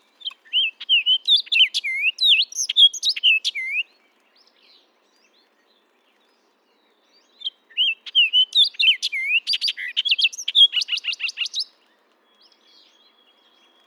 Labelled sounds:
Orchard Oriole (Icterus spurius)
- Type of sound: song